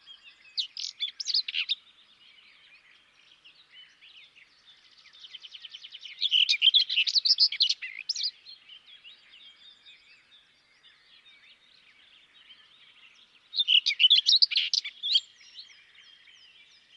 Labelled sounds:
Common Whitethroat (Curruca communis)